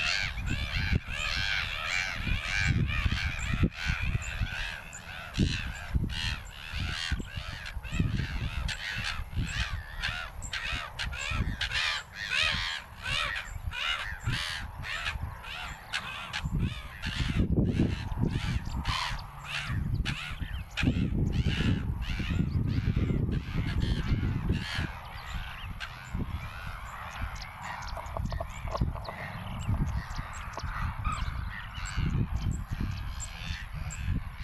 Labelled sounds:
Grey-headed Gull (Chroicocephalus cirrocephalus)
- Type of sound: call